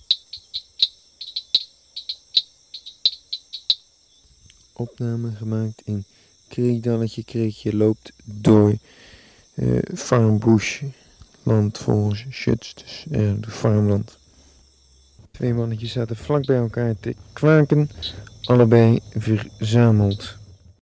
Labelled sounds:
Hyperolius baumanni